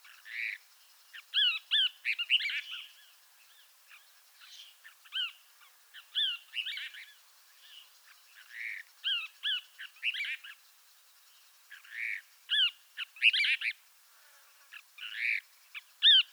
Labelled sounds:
Cassin's Kingbird (Tyrannus vociferans)